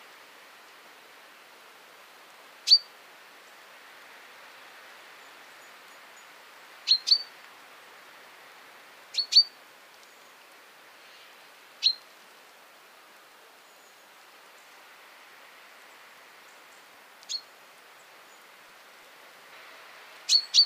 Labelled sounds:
Common Chaffinch (Fringilla coelebs)
- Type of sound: call